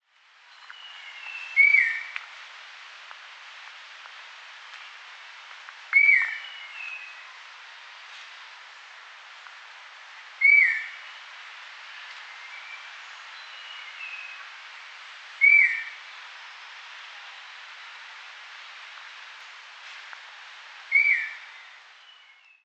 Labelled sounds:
Spotted Wood Kingfisher (Actenoides lindsayi)
- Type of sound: call
- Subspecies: moseleyi
- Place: Mambukal, Murcia, Negros Occidental, Western Visayas, Philippines
- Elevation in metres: 400
- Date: 2012-03-15 07:30